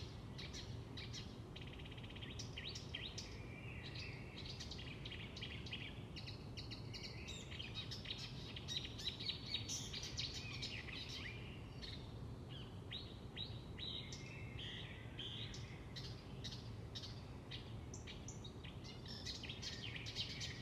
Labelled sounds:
Marsh Warbler (Acrocephalus palustris)
- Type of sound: song